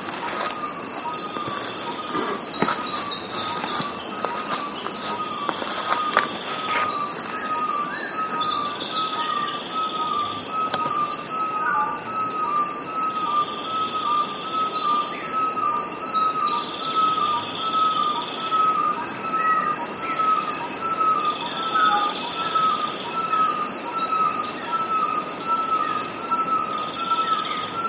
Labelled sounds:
Olive Long-tailed Cuckoo (Cercococcyx olivinus)
- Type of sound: song